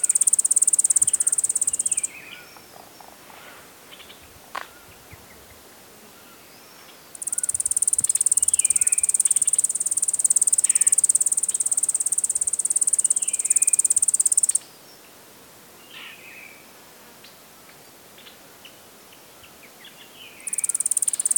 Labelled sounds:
Gilded Sapphire (Hylocharis chrysura)
- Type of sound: song